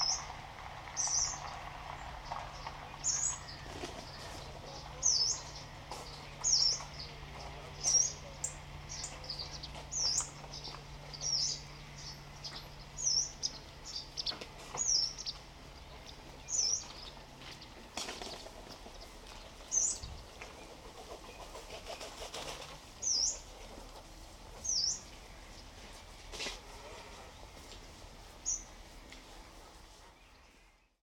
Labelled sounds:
Yellow-browed Warbler (Phylloscopus inornatus)
- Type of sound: call